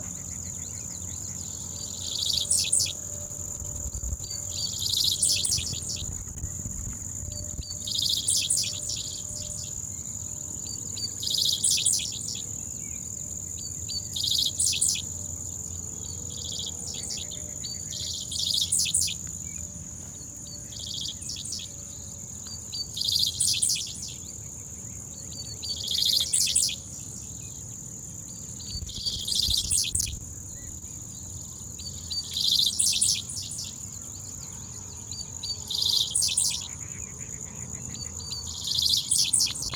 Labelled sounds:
Dickcissel (Spiza americana)
- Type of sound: song
- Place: 4 (near Mansfield), Red River Parish, Louisiana, United States
- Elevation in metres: 40
- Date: 2015-06-29 07:18